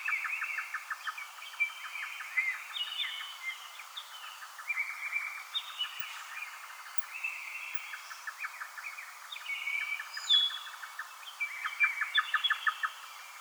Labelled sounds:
Black-breasted Thrush (Turdus dissimilis)
- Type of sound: song